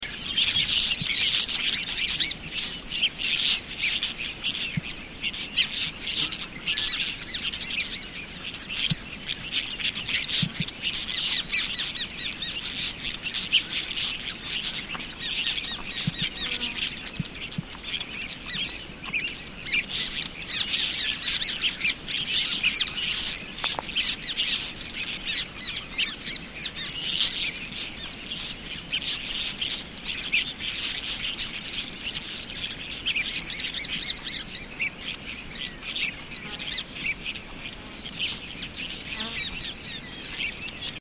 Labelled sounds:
African River Martin (Pseudochelidon eurystomina)
- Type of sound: call, song
- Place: Gamba area, Gabon
- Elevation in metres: 5
- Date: 2009-09-27